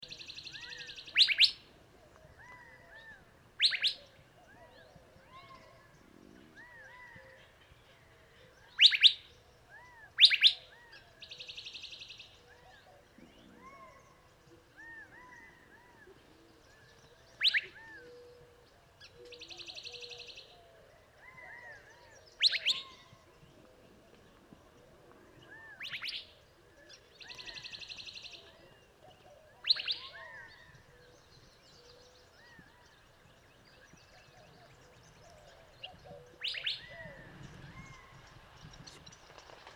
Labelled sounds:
Curve-billed Thrasher (Toxostoma curvirostre)
- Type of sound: call, song, rattle
- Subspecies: celsum
- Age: adult
- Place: Portal, Arizona, United States
- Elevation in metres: 1400
- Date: 2022-04-23 07:13
- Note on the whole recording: one bird calling, another present, switching at 0:39 to a different bird that was counter-calling from another territory; churring rattle at 3:05 as four interacted, mostly silently, from adjacent mesquites in a territorial fuss; then the second bird, which had given song phrases earlier, sang from a sycamore limb 12 m up, some gaps and some of it low gain, taking off at the end; a great little interaction rattle after 6:34, again at 6:53, 7:07, heavily mixed with Cactus Wren, continuing with more standard calls, these from probably the first bird/pair giving clicking rattles and regular calls; some thrasher phrases sweet like a Scott's Oriole (not present in the recording); intervals shortened at 3:06, 3:42, 6:25 to remove partial annotations; quality A to C, best for the rattles after 6:35